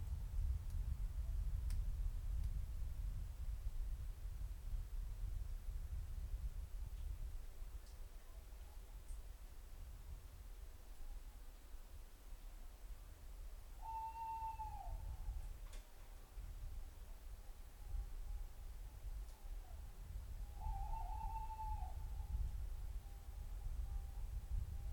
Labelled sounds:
Tawny Owl (Strix aluco)
- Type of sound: song